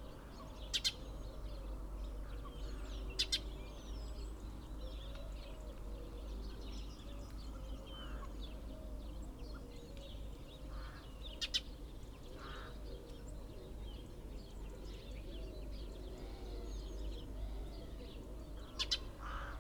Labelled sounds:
Eurasian Tree Sparrow (Passer montanus)
- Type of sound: call